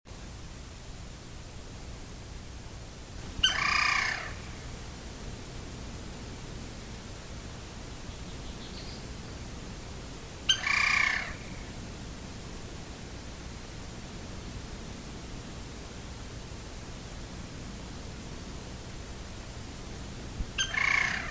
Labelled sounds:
Lineated Woodpecker (Dryocopus lineatus)
- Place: PNN Tayrona, sectores Cañaveral y Arrecifes, Colombia
- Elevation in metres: 155
- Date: 1996-01-09